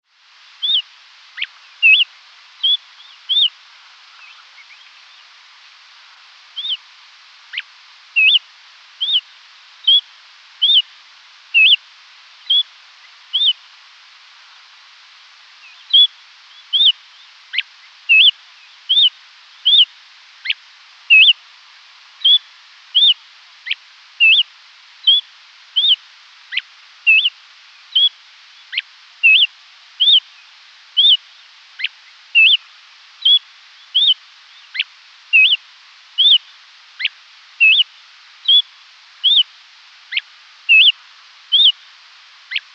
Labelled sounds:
Yellow-bridled Finch (Melanodera xanthogramma)
- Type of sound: song
- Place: PN Nahuel Huapi, Cerro Tronador, Rio Negro, Argentina
- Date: 2002-07-02